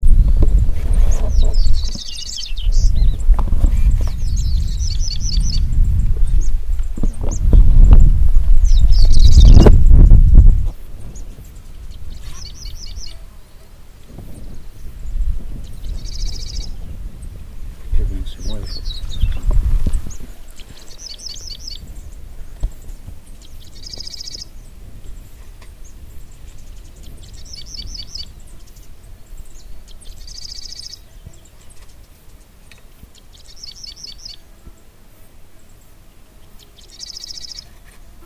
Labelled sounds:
Grass Wren (Cistothorus platensis)
- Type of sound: song
- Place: Saladillo-Meridiano Road, Buenos Aires, Argentina
- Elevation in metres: 40
- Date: 2011-12-31